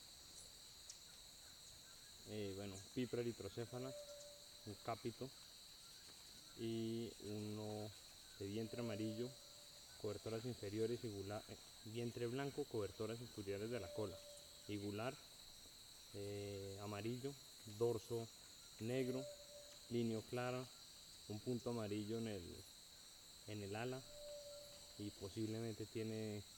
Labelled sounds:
Green Honeycreeper (Chlorophanes spiza)
- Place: PNN Chiribiquete, río Mesay Puerto abeja, Colombia
- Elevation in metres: 350
- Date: 1999-01-06